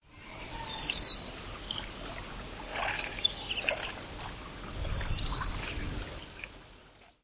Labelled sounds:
European Herring Gull (Larus argentatus)
- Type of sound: call
- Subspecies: argentatus
- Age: juvenile
- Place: Utö, Parainen, Varsinais-Suomi, Finland
- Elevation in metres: 0
- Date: 2008-09-21 07:00